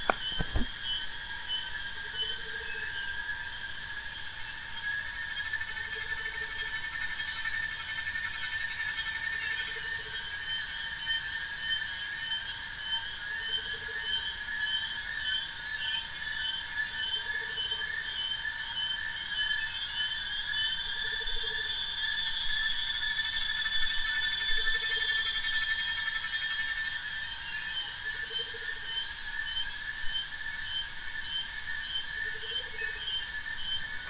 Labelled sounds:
Negros Bleeding-heart (Gallicolumba keayi)
- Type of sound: call
- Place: Sibaliw Research Station Panay, Philippines
- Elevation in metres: 800
- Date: 2018-04-24 04:00